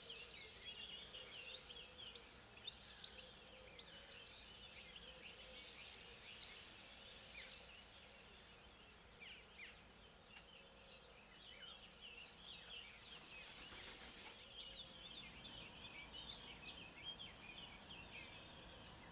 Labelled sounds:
Common Swift (Apus apus)
- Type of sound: flight call